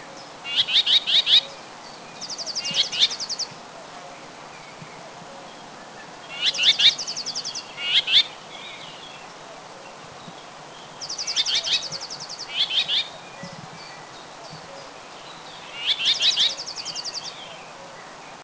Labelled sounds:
Common Whitethroat (Sylvia communis)
- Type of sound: alarm call